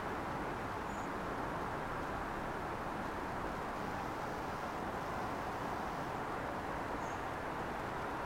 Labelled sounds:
Common Blackbird (Turdus merula)
- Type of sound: nocturnal flight call
- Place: Great Britain (near London), Greater London, England, United Kingdom
- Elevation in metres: 70
- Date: 2020-11-05 21:00